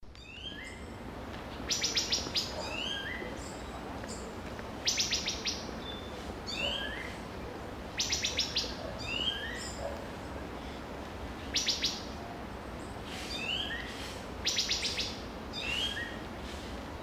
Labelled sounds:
Wood Thrush (Hylocichla mustelina)
- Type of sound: call
- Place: Reserva del Merendón, Sendero de la Coca Cola. San Pedro Sula, Cortés, Honduras
- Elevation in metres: 360
- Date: 2014-10-26 10:00